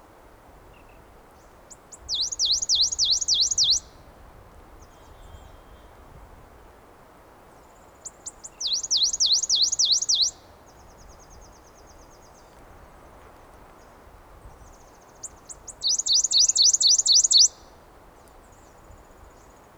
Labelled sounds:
Western Crowned Warbler (Phylloscopus occipitalis)
- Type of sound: song